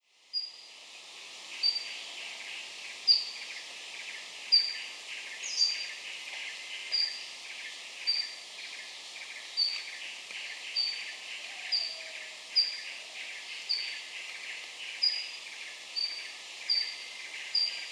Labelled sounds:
Sakhalin Leaf Warbler (Phylloscopus borealoides)
- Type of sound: call
- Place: Khlong Suan, Khlong Saeng Wildlife Sanctuary, Suratthani Province, Thailand
- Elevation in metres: 110
- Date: 2016-03-03 09:35